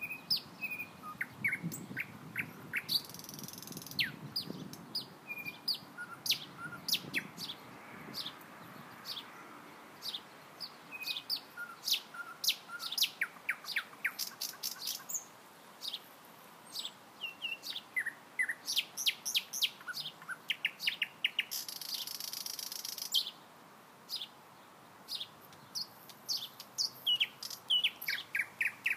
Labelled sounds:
Thrush Nightingale (Luscinia luscinia)
- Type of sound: song